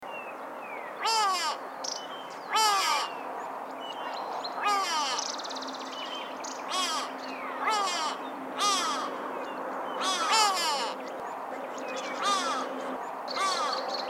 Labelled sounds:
Grey Go-away-bird (Crinifer concolor)
- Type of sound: call
- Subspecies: bechuanae
- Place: Polokwane Game Reserve, Polokwane, Limpopo, South Africa
- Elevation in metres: 1300
- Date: 2019-10-30 08:24